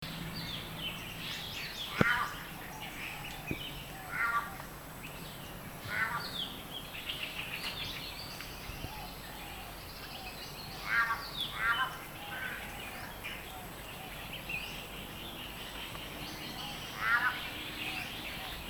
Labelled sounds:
Eastern Jungle Crow (Corvus levaillantii)
- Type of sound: call
- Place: Mingaladon Township (near Yangon), Yangon (North), Yangon Region, Myanmar
- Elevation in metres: 30
- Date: 2022-09-30 13:30